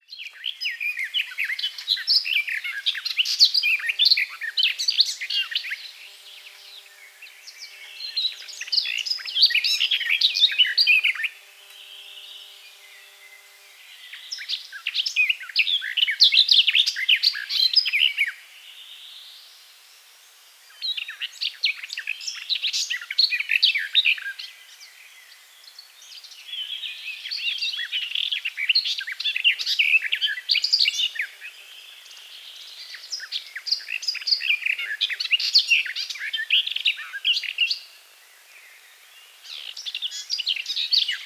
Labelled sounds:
Garden Warbler (Sylvia borin)
- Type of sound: song
- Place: Tiuruniemi, Lappeenranta, South Karelia, Finland
- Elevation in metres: 90
- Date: 2017-06-10 18:04